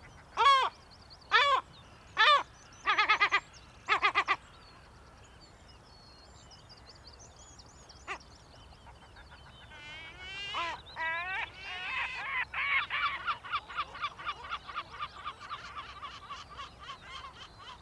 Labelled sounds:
Lesser Black-backed Gull (Larus fuscus)